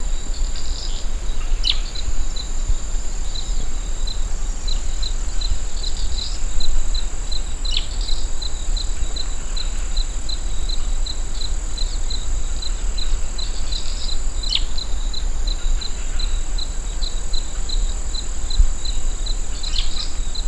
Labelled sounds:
Madagascar Starling (Hartlaubius auratus)
- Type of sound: call
- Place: Bemanevika, Bealanana District, Mahajanga Province, Madagascar
- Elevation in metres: 1600
- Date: 2020-12-03 15:15